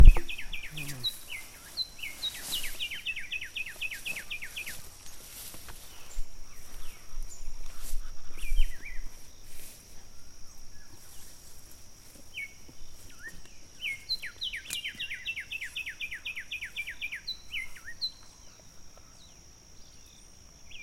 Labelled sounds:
Black-striped Sparrow (Arremonops conirostris)
- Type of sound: song
- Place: Guaduas, Cundinamarca, Colombia
- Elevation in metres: 850
- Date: 2017-04-12 07:30
- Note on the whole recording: One individual was seen singing in a exposed branch on forest edge